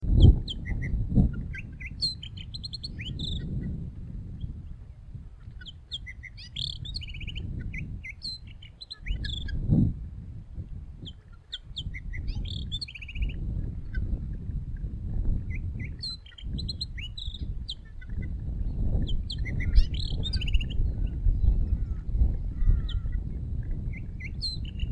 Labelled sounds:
Striated Fieldwren (Calamanthus fuliginosus)
- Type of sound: song
- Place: Werribee Treatment Plant, Victoria, Australia
- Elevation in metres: 0
- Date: 2020-03-09 11:00
- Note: A bird calling from bushes beside a river. The recording was edited using Audacity to reduce wind noise